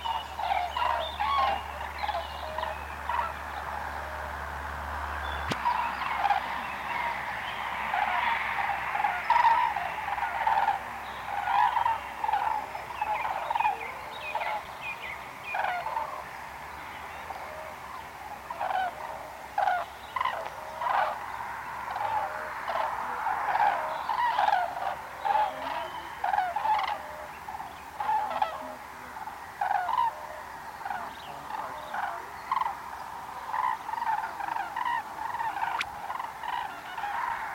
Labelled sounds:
Common Crane (Grus grus)
- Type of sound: flight call